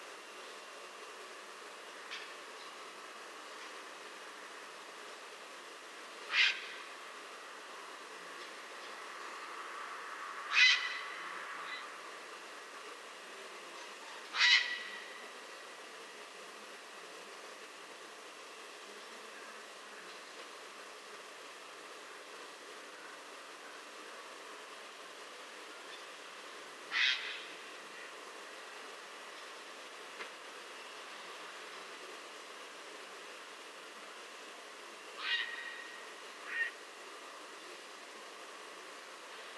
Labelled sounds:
Grey Heron (Ardea cinerea)
- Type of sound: nocturnal flight call
- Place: Casa Vilanova i la Geltrú, Catalunya, Spain
- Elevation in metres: 20
- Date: 2021-06-22 00:19